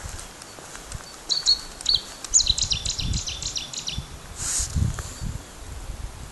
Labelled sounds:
Cetti's Warbler (Cettia cetti)
- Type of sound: song
- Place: Cuenca de Pamplona (near Alzuza), Navarra, Navarra, Spain
- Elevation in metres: 480
- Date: 2015-04-05 10:30